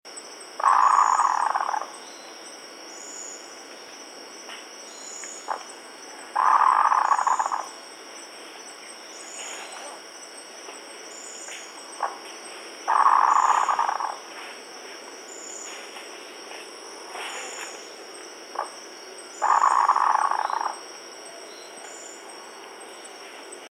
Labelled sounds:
Palawan Scops Owl (Otus fuliginosus)
- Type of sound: song
- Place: Palawan, forest near Sabang, Philippines
- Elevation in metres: 30
- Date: 2010-04-21